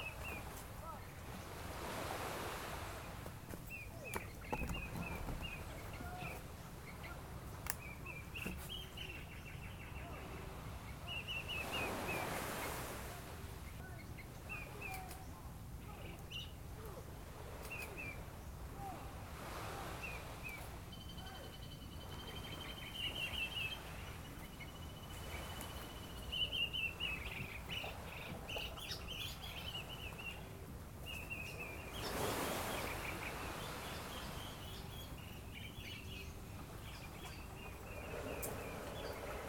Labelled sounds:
Little Bronze Cuckoo (Chrysococcyx minutillus)
- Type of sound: call